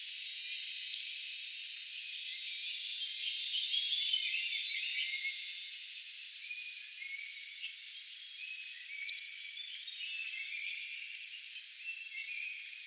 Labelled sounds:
Maroon-naped Sunbird (Aethopyga guimarasensis)
- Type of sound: song
- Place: Twin Lakes, Negros Oriental, Central Visayas, Philippines
- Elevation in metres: 900
- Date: 2016-05-17 14:30